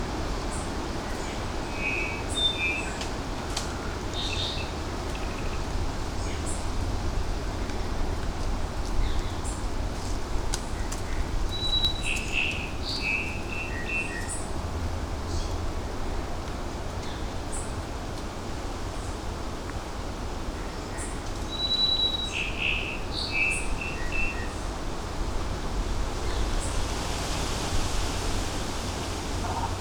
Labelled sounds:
Cuban Solitaire (Myadestes elisabeth)
- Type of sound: song
- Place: Vinales, Pinar del Río, Cuba
- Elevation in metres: 160
- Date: 2018-02-23 10:00